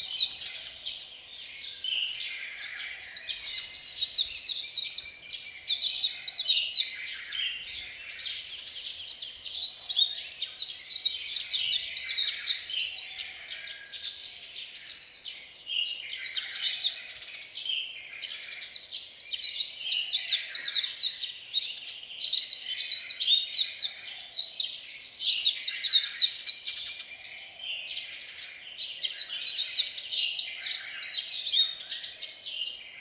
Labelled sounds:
Swinhoe's White-eye (Zosterops simplex)
- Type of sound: dawn song